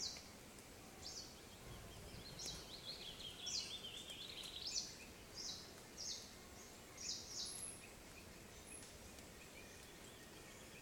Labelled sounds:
Greenish Warbler (Phylloscopus trochiloides)
- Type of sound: song